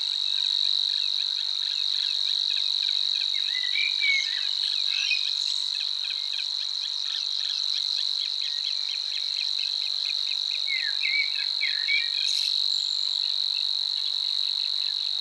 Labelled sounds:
Savi's Warbler (Locustella luscinioides)
- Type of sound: song